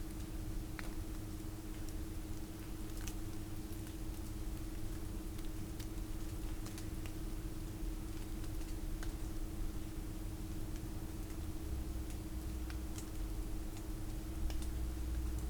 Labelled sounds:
Tawny Owl (Strix aluco)
- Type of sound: call